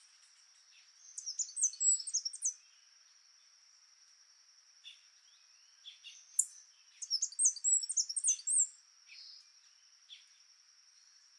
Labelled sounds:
Orange-billed Sparrow (Arremon aurantiirostris)
- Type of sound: call, song
- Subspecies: occidentalis
- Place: Pichincha: Mindo 1275 m, Ecuador
- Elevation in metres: 1300
- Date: 2023-08-16 17:00